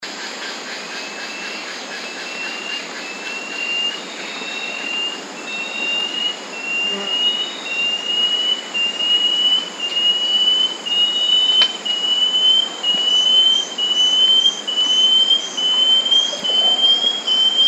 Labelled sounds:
Banded Antbird (Dichrozona cincta)
- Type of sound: song
- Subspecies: stellata
- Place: Shiripuno Amazon Lodge, Huaorani reserve, border of Orellana and Pastaza, Ecuador
- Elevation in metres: 220
- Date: 2007-05-11 12:53
- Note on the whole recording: Response to playback. Same bird as XC13516